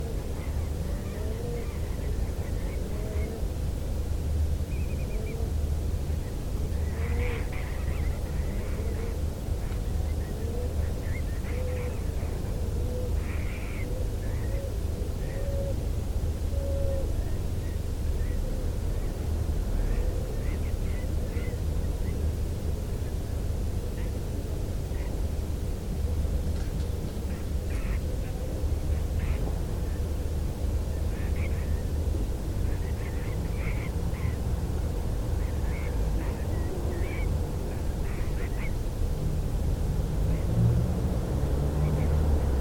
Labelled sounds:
Eurasian Whimbrel (Numenius phaeopus)
- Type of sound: nocturnal flight call
- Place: Ferrol (cerca de Narón), A Coruña, Galicia, Spain
- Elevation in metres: 10
- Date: 2021-08-10 03:00